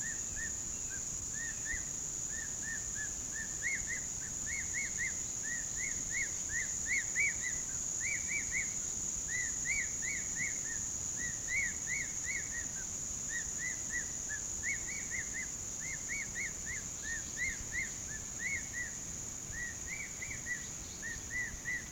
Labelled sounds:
Ornate Hawk-Eagle (Spizaetus ornatus)
- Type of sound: song